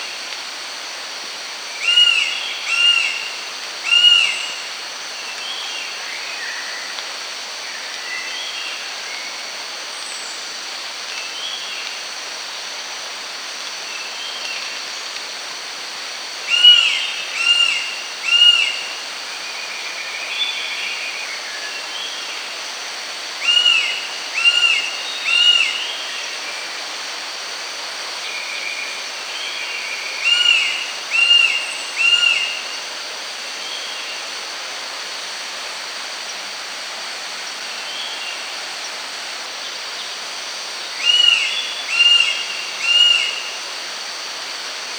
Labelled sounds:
Banded Woodpecker (Chrysophlegma miniaceum)
- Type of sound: call
- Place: Khao Ka Chong Water Fall (near ตำบล ช่อง), อำเภอ นาโยง, ตรัง, Thailand
- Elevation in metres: 70
- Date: 1984-06-18 09:30